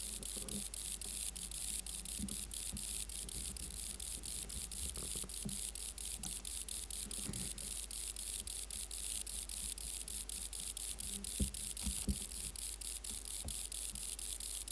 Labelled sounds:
Chorthippus karelini
- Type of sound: courtship song